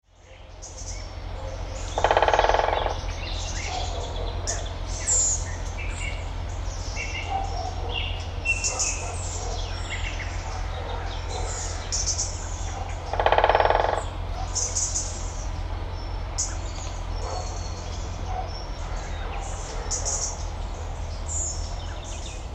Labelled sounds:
Great Spotted Woodpecker (Dendrocopos major)
- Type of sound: drumming
- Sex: male
- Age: adult
- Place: Praia de Mañóns, Boiro, Galicia, Spain
- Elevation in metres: 0
- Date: 2022-12-06 12:30
- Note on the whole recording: Drumming in an alder